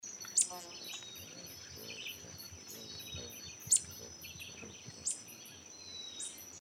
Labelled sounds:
Reddish Hermit (Phaethornis ruber)
- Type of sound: call
- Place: Jardim Melvi, Praia Grande, São Paulo, Brazil
- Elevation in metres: 10
- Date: 2016-12-27 05:00